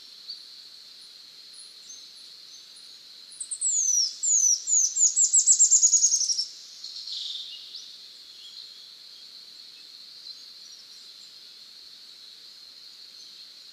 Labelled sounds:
Montane Woodcreeper (Lepidocolaptes lacrymiger)